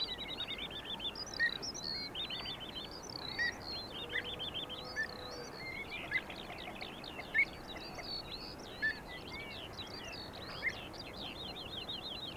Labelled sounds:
Pied Avocet (Recurvirostra avosetta)
- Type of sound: call